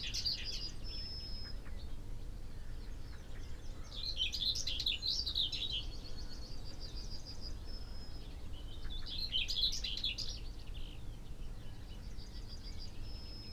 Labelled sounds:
Common Whitethroat (Curruca communis)
- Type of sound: song